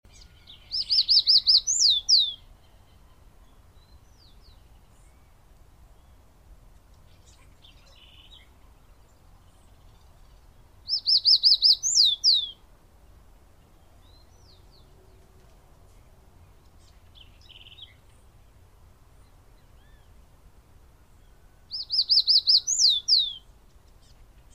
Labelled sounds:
Rufous-collared Sparrow (Zonotrichia capensis)
- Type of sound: song
- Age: adult
- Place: Quitéria, Rio Grande, Rio Grande do Sul, Brazil
- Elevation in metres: 0
- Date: 2022-09-04 10:53